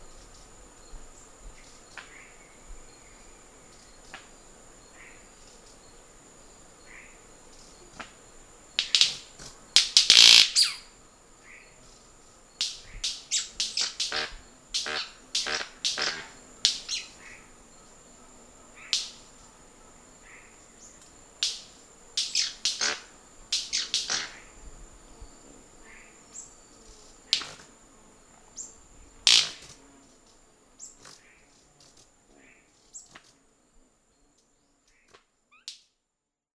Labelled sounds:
White-bearded Manakin (Manacus manacus)